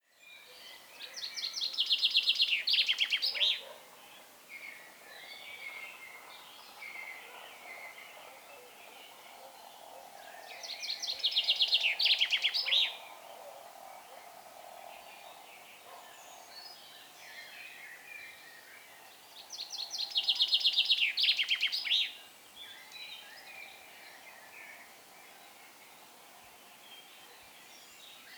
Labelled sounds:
Common Chaffinch (Fringilla coelebs)
- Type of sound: song
- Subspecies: coelebs
- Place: Salazac, Gard, Languedoc-Roussillon Midi-Pyrénées, France
- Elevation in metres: 220
- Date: 2016-05-12 21:05